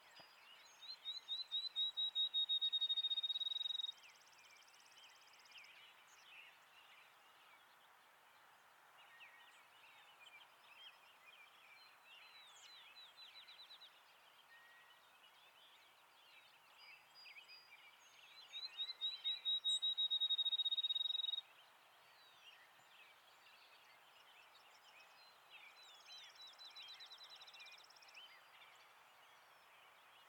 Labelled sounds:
Field Sparrow (Spizella pusilla)
- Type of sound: song
- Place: Pittsburgh, Allegheny County, Pennsylvania, United States
- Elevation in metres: 260
- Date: 2020-03-29 08:30